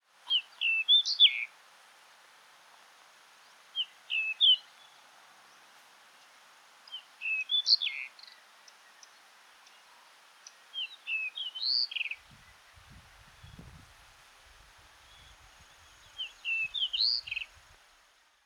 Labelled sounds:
Pied Bush Chat (Saxicola caprata)
- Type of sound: song
- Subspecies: burmanicus
- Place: Mekong channels, Sangthong district, Vientiane Prefecture, Laos
- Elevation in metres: 180
- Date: 2024-01-21 08:45